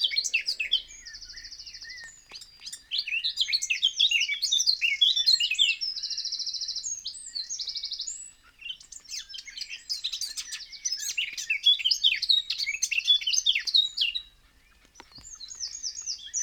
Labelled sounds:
Eurasian Blackcap (Sylvia atricapilla)
- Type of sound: song